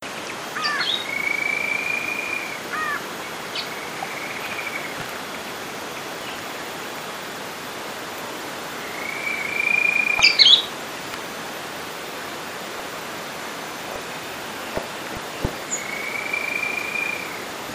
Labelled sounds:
Caatinga Antwren (Herpsilochmus sellowi)
- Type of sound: song
- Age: adult
- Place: Botumirim, Minas Gerais, Brazil
- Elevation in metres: 950
- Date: 2020-01-13 17:01